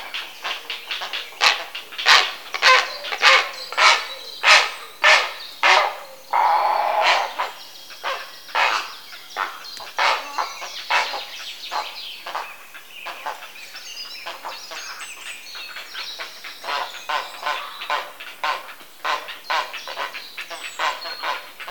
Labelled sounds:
Grey Heron (Ardea cinerea)